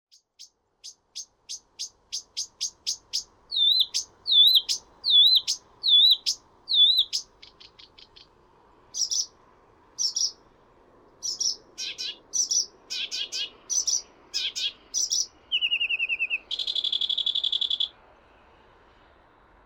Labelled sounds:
Blyth's Reed Warbler (Acrocephalus dumetorum)
- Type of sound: song
- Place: Uppsala, Uppsala, Uppsala län, Sweden
- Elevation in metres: 10
- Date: 2018-06-14 00:30